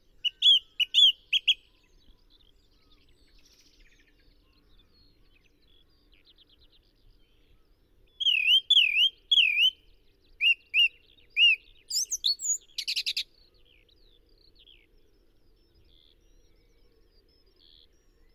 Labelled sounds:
Song Thrush (Turdus philomelos)
- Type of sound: song